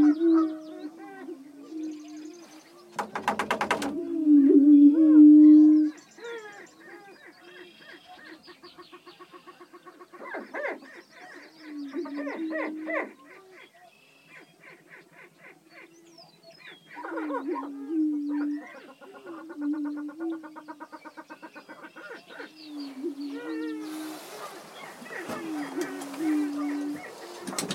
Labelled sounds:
Greater Prairie Chicken (Tympanuchus cupido)
- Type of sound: song